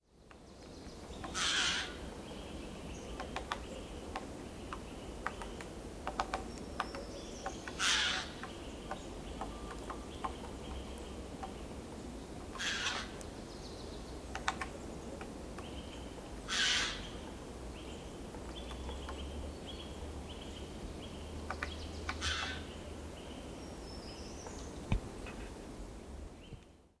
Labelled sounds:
Middle Spotted Woodpecker (Dendrocoptes medius)
- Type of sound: drumming
- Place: Postolin, milicki, Lower Silesian Voivodeship, Poland
- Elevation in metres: 180
- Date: 2013-10-05 20:00
- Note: Habitat: forest Reduced noise, intervals between vocalizations not shortened